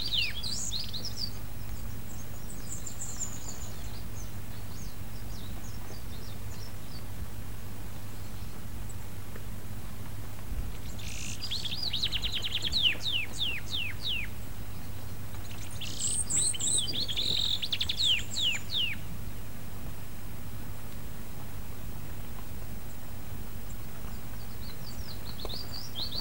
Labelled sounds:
Slaty Brushfinch (Atlapetes schistaceus)
- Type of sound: Song